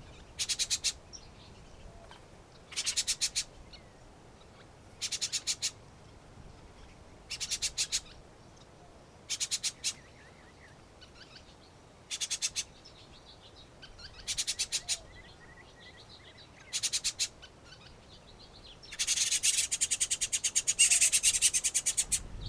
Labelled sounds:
Bullock's Oriole (Icterus bullockii)
- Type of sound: begging call